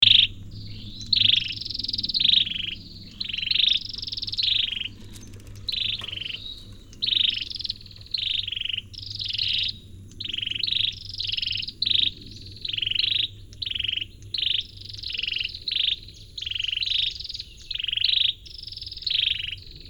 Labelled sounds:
Dark-necked Tailorbird (Orthotomus atrogularis)
- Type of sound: call
- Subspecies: nitidus
- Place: Cát Tiên National Park, Tân Phú, Dong Nai, Vietnam
- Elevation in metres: 140
- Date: 2017-02-03 16:02